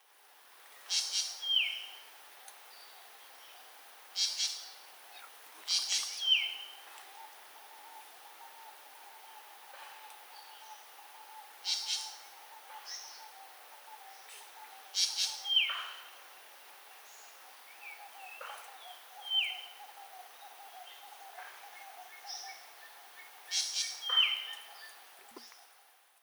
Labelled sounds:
Western Square-tailed Drongo (Dicrurus occidentalis)
- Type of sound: call
- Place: Djibelor, Ziguinchor, Casamance, Senegal
- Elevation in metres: 30
- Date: 2019-01-17 10:00